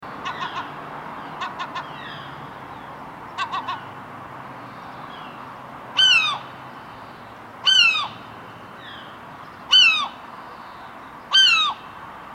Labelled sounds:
European Herring Gull (Larus argentatus)
- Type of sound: alarm call
- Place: Inverness, Highland, Scotland, United Kingdom
- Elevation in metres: 10
- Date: 2011-06-06 07:00